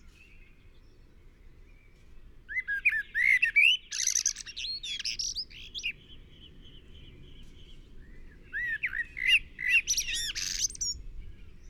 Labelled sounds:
Common Blackbird (Turdus merula)
- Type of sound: song